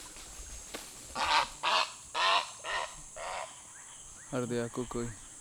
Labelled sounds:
Cocoi Heron (Ardea cocoi)
- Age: adult
- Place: Puerto Boyacá, Boyacá, Colombia
- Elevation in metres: 140
- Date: 2020-07-20 07:30